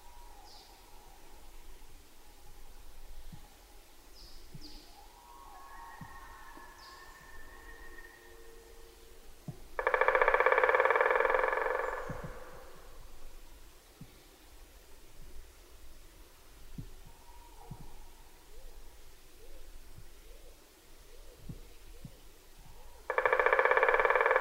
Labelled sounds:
Grey-headed Woodpecker (Picus canus)
- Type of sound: drumming